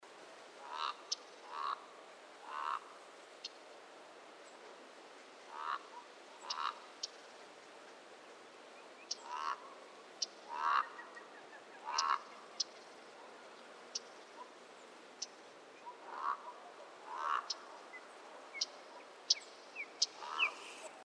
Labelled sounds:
Northern Raven (Corvus corax)
- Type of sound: call
- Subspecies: clarionensis
- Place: San José del Cabo, Los Cabos, Baja California Sur, Mexico
- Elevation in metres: 20
- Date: 2019-02-22 09:20
- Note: perched